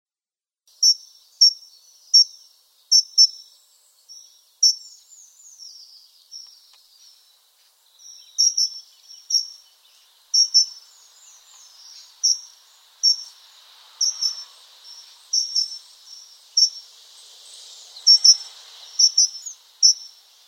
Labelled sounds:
Dunnock (Prunella modularis)
- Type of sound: call
- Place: Potters Bar, Herts, United Kingdom
- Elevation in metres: 90
- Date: 2014-02-16 07:21